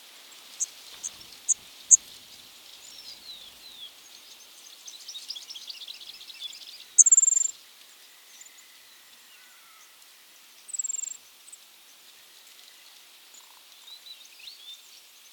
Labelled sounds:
Splendid Fairywren (Malurus splendens)
- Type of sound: call, song
- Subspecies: melanotus
- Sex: female, male
- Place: Euabalong, Cobar Shire Council, New South Wales, Australia
- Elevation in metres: 180
- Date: 2017-09-14 17:00
- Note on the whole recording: Single note calls and tight trills as well as typical song sequence